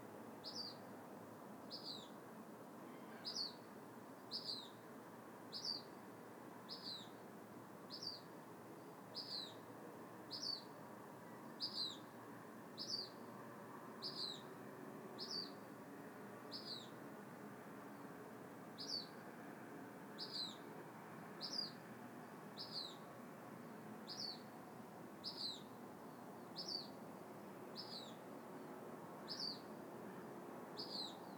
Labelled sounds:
Black Phoebe (Sayornis nigricans)
- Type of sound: call